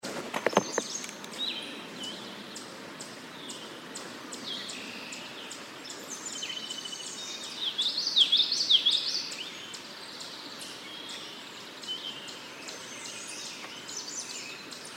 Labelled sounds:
Common Yellowthroat (Geothlypis trichas)
- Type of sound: call, song
- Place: Caroline (near Brooktondale), Tompkins County, New York, United States
- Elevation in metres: 460
- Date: 2018-06-29 08:30